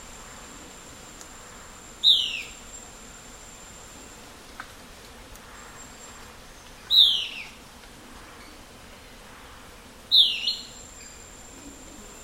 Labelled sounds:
Euler's Flycatcher (Lathrotriccus euleri)
- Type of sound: song
- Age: adult
- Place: Bonfim, Bonfim, Roraima, Brazil
- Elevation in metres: 90
- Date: 2017-10-17 06:00